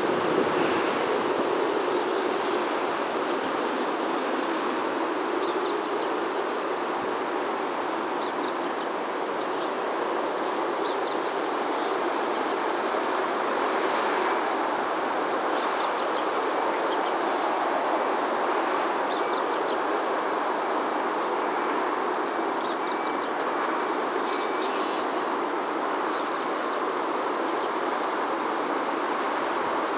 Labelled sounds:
Japanese Wagtail (Motacilla grandis)